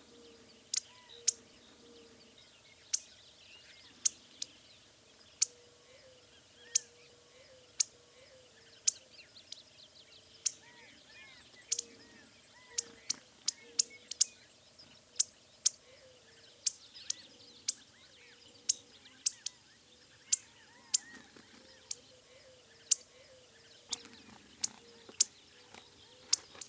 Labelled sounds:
Lazuli Bunting (Passerina amoena)
- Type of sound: call